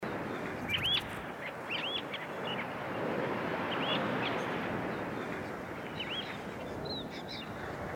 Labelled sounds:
Semipalmated Plover (Charadrius semipalmatus)
- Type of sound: flight call
- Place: Jones Beach State Park, Long Island, New York, United States
- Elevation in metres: 0
- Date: 2014-08-07 15:30
- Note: habitat: shore line behaviour: flock of plovers flying along the shore line